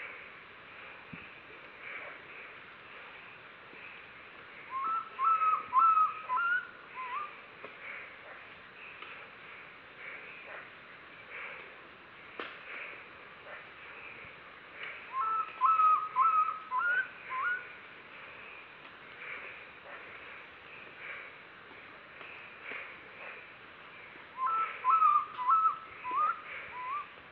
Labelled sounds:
Oriental Bay Owl (Phodilus badius)
- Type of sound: song